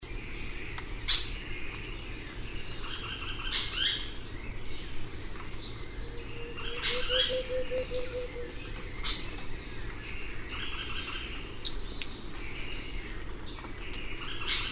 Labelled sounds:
Black-cheeked Gnateater (Conopophaga melanops)
- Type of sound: call
- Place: Ubatuba, SP. Folha Seca, Brazil
- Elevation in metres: 10
- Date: 2001-09-09 08:00